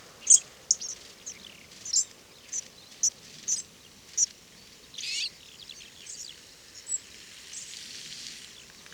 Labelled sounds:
European Serin (Serinus serinus)
- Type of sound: flight call
- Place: Arrondissement d'Arles (near Saint-Martin-de-Crau), Bouches-du-Rhone, Provence-Alpes-Côte d'Azur, France
- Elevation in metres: 20
- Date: 2022-11-13 09:00